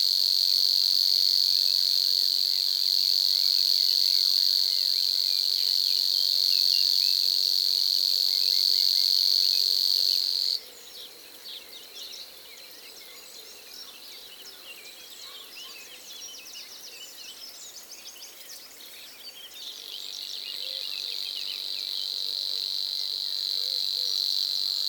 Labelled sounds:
Savi's Warbler (Locustella luscinioides)